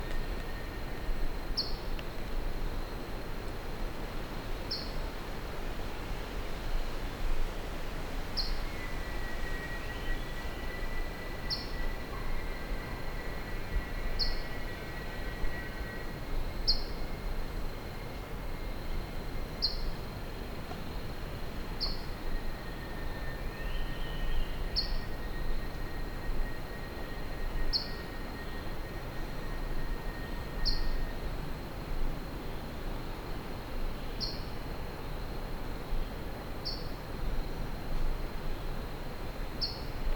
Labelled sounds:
Blue Bunting (Cyanocompsa parellina)
- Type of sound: call
- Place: Cayo; Moonracer Farm, Belize
- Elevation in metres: 285
- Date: 2016-05-11 18:00
- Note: Roadside scrub at forest edge. Small, dark, finch-like bird calling deep from within the undergrowth. Failing light of evening made it difficult to make out details on the brief glimpse of the bird from within the vine tangles. *Identity discussed in the forum. Field Number: BZ2016 JRS 068